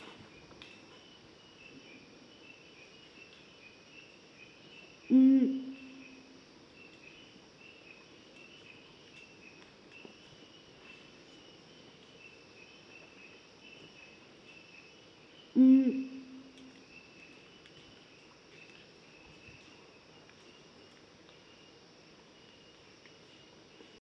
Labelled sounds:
Vermiculated Fishing Owl (Scotopelia bouvieri)